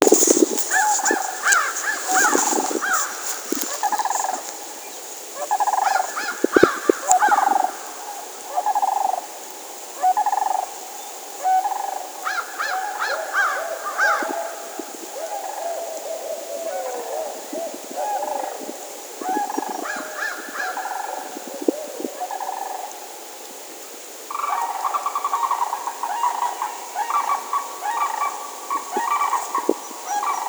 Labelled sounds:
Sandhill Crane (Antigone canadensis)
- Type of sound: song
- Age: adult
- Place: Fay Lake Trail, Watkins Lake State Park, Norvell Township (near Brooklyn), Jackson County, Michigan, United States
- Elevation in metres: 280
- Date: 2022-03-05 13:06
- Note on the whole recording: Recorded with Samsung S20 phone using Merlin app. Low frequency sounds (<2K) filtered with Raven, amplified with Audacity